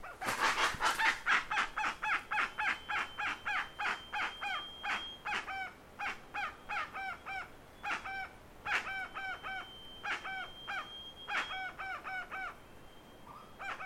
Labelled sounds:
Dusky-legged Guan (Penelope obscura)
- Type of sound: alarm call
- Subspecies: bronzina
- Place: Serra dos Órgãos National Park - RJ, Brazil
- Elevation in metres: 1600
- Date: 2017-01-18 08:10